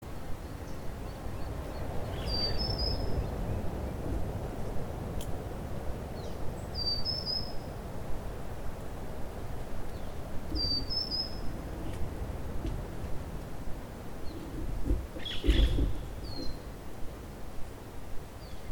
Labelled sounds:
Scrub Euphonia (Euphonia affinis)
- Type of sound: call, song
- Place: Provincia de Guanacaste, Costa Rica
- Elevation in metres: 50
- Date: 2017-01-22 08:30